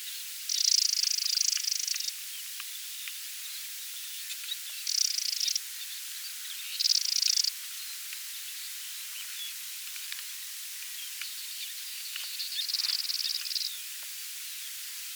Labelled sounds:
Spectacled Warbler (Curruca conspicillata)
- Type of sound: call
- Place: Saintes-Maries-de-la-Mer, Bouches-du-Rhône, Provence-Alpes-Côte d'Azur, France
- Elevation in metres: 0
- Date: 2017-05-26 20:00